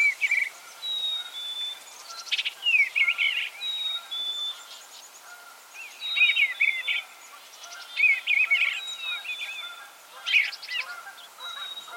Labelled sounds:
Eastern Bluebird (Sialia sialis)
- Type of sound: song